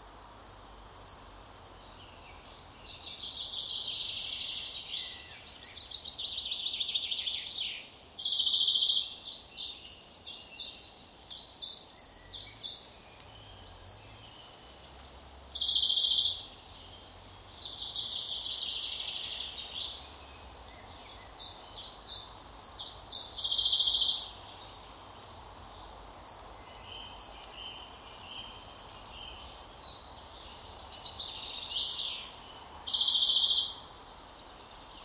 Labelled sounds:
Western Bonelli's Warbler (Phylloscopus bonelli)
- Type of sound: song